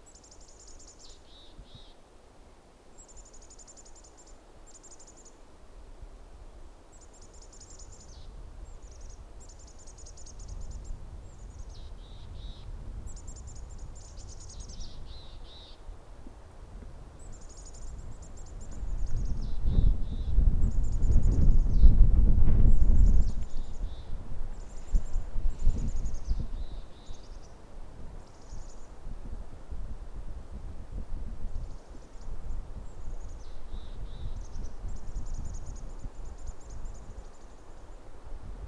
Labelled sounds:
Mountain Chickadee (Poecile gambeli)
- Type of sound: call